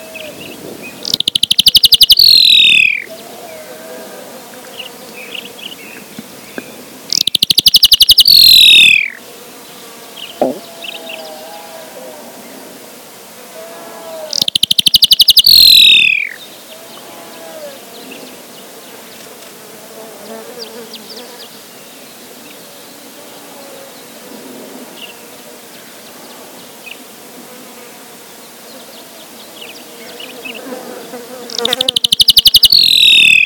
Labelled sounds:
African Rock Pipit (Anthus crenatus)